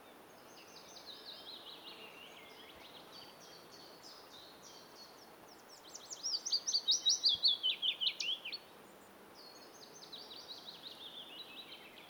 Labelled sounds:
Willow Warbler (Phylloscopus trochilus)
- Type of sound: song
- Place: Nairn, Laikenbuie farm, United Kingdom
- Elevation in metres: 70
- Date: 2019-05-03 14:30